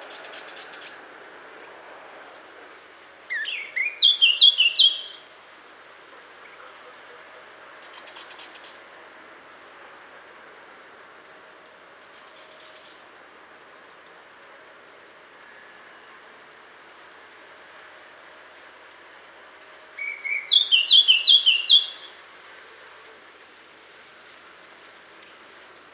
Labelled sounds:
Eurasian Blackcap (Sylvia atricapilla)